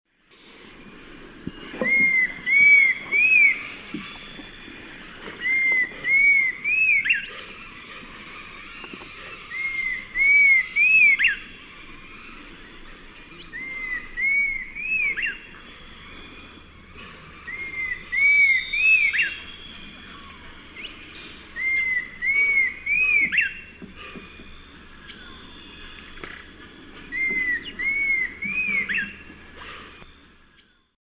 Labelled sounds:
Cinnamon Attila (Attila cinnamomeus)
- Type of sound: song
- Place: Orellana: Laguna Añangu ('Napo Wildlife Center'), s-bank Río Napo, Ecuador
- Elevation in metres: 230